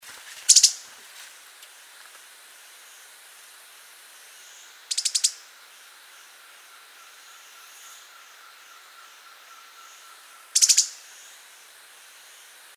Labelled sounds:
White-bibbed Antbird (Myrmoderus loricatus)
- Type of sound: call
- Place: Reserva Ecológica de Guapiaçu, RJ, Brazil
- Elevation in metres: 370
- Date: 2005-04-16 11:40
- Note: Calls from a male, response to playback